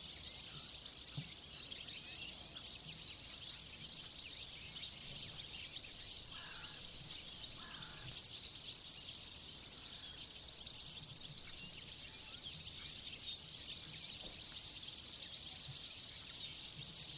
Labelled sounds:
European Serin (Serinus serinus)
- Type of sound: call